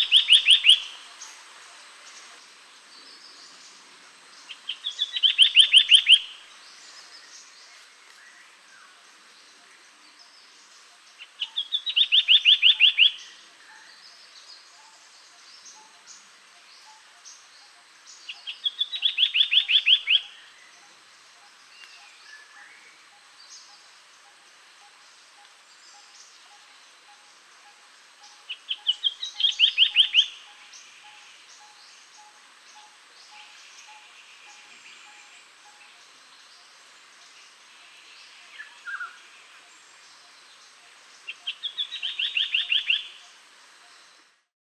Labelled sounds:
Black-headed Cuckooshrike (Lalage melanoptera)
- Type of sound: song